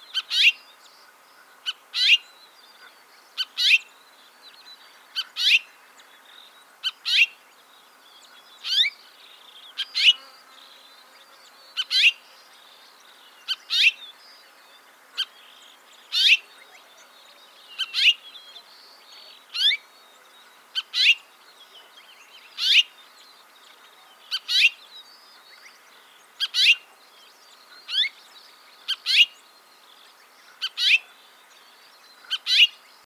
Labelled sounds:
House Finch (Haemorhous mexicanus)
- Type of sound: call